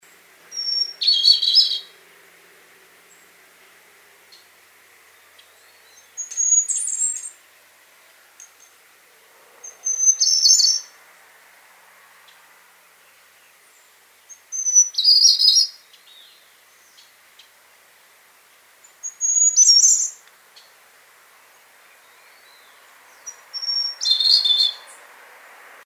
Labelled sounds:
Black-billed Nightingale-Thrush (Catharus gracilirostris)
- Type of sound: song
- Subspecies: gracilirostris
- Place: Savegre Mountain Lodge, Savegre Valley, San José, Costa Rica
- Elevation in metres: 2500
- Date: 2005-03-17 09:00